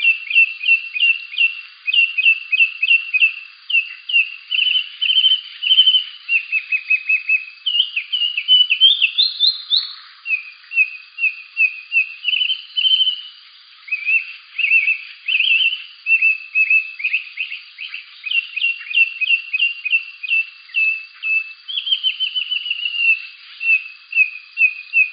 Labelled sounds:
Bearded Scrub Robin (Cercotrichas quadrivirgata)
- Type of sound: song